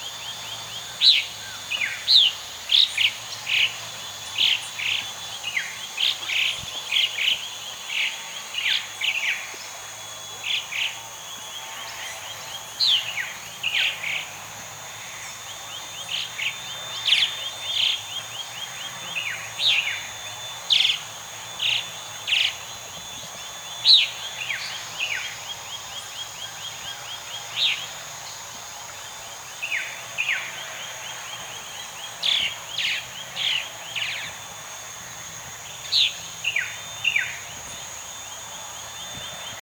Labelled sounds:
Grey-breasted Martin (Progne chalybea)
- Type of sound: call